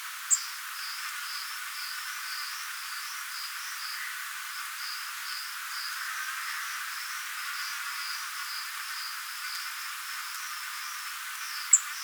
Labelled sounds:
Red-faced Crimsonwing (Cryptospiza reichenovii)
- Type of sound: call
- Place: Rock wall, Chita Forest, southern Udzungwa Scarp (btw Funo and Suni camps), Tanzania
- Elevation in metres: 1348
- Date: 2019-07-22 13:58